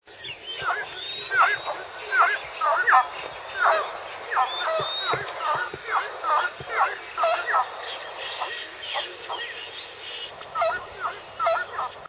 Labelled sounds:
Horned Screamer (Anhima cornuta)
- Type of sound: call
- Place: Hato La Hidra, Las Vegas, Cojedes 9.21, -68.32, Venezuela
- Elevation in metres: 110
- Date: 2004-02-14 08:00